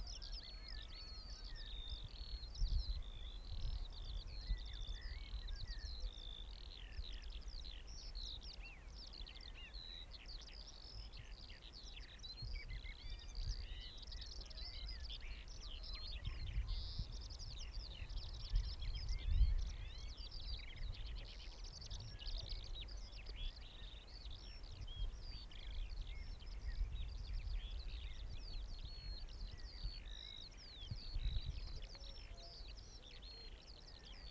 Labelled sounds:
Eurasian Skylark (Alauda arvensis)
- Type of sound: song